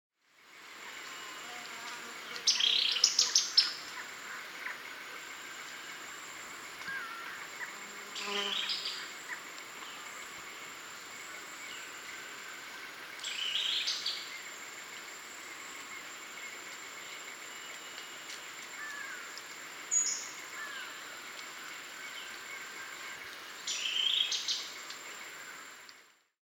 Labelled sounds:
Golden-headed Manakin (Ceratopipra erythrocephala)
- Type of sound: call
- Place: Mozeskreek area, W Suriname, Suriname
- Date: 2014-03-10 13:00